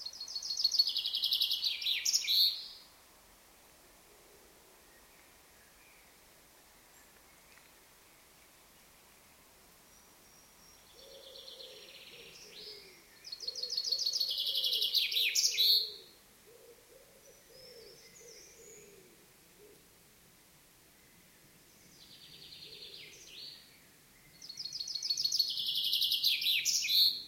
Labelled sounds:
Common Chaffinch (Fringilla coelebs)
- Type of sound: song